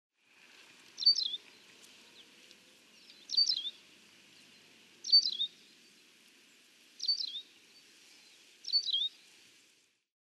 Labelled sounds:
Berthelot's Pipit (Anthus berthelotii)
- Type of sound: song
- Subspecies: berthelotii
- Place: Paul do Serra, Madeira, Portugal
- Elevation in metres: 1400
- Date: 2017-06-03 12:00